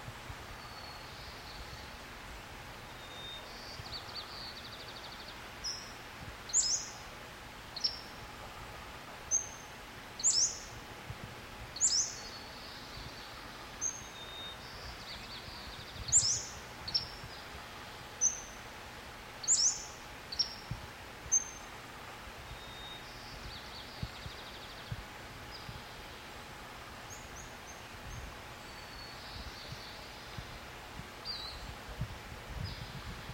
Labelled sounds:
Pacific-slope Flycatcher (Empidonax difficilis)
- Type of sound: song